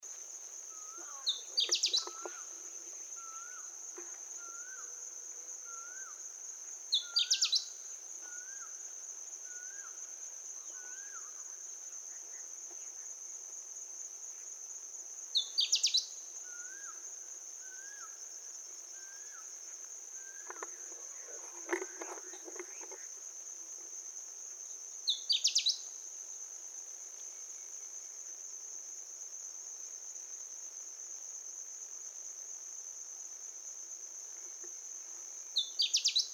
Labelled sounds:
Pale-footed Bush Warbler (Urosphena pallidipes)
- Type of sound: song
- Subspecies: laurentei
- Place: Nanling NNR-outside, Ruyuan County, Shaoguan Shi, Guangdong Sheng, China
- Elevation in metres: 480
- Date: 2016-05-15 18:00
- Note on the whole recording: same individual with XC316914